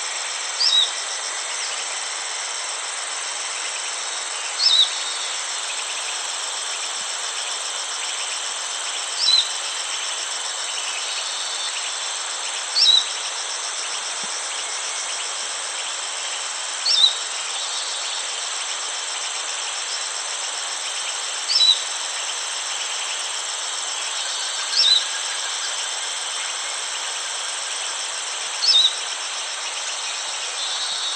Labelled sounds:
Red-throated Sunbird (Anthreptes rhodolaemus)